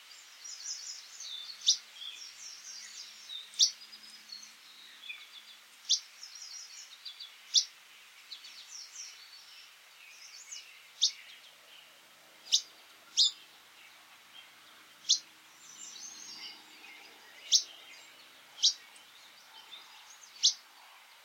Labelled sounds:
Least Flycatcher (Empidonax minimus)